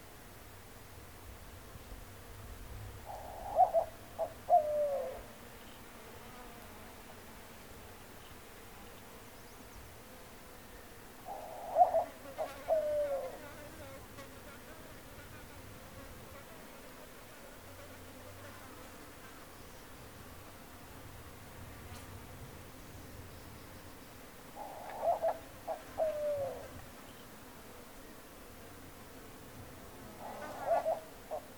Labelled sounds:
White-winged Dove (Zenaida asiatica)